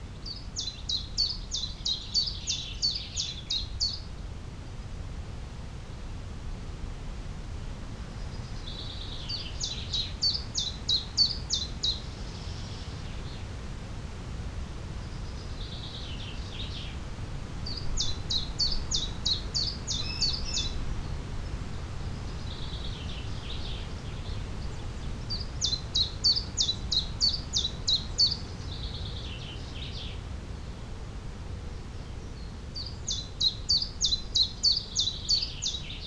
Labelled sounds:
Common Chiffchaff (Phylloscopus collybita)
- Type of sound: song